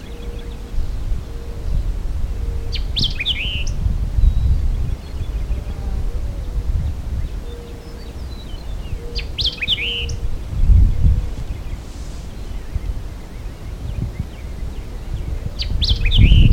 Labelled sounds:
White-eyed Vireo (Vireo griseus)
- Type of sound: song